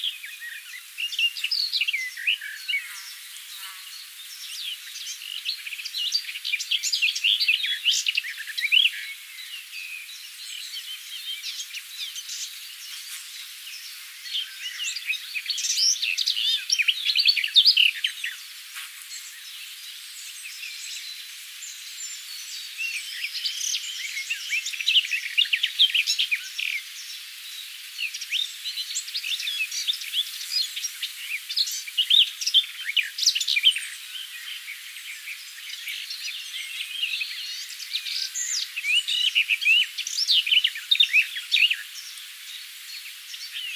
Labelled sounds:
Garden Warbler (Sylvia borin)
- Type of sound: song